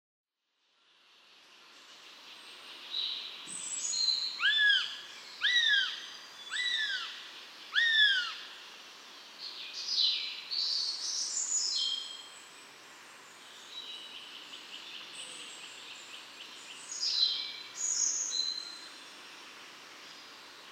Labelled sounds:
Northern Goshawk (Accipiter gentilis)
- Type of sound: call
- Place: Boortmeerbeek, Vlaams-Brabant, Vlaanderen, Belgium
- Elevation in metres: 10
- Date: 2017-07-16 8:30